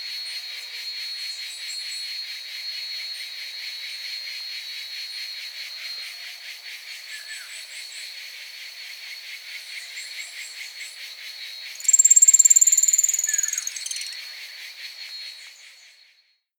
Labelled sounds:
Olivaceous Piculet (Picumnus olivaceus)
- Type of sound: song